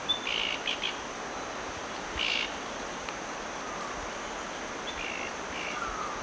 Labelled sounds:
Sharpe's Akalat (Sheppardia sharpei)
- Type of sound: alarm call
- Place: Vikongwa camp and general area, Ndundulu, Udzungwa Mts, Tanzania
- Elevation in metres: 1385
- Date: 2018-11-03 11:28